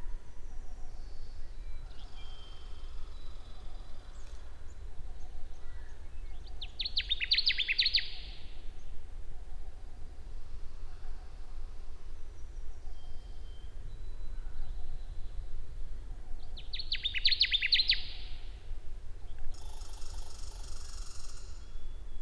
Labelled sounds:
Connecticut Warbler (Oporornis agilis)
- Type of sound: song